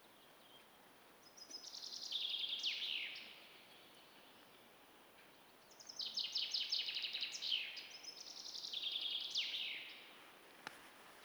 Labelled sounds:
Common Chaffinch (Fringilla coelebs)
- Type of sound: song
- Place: Gmina Węgliniec (near Kuźnica), Zgorzelec County, Lower Silesian Voivodeship, Poland
- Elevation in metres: 190
- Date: 2023-04-22 09:30